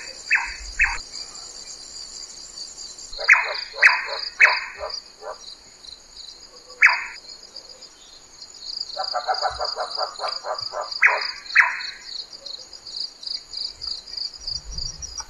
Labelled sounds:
Mees's Nightjar (Caprimulgus meesi)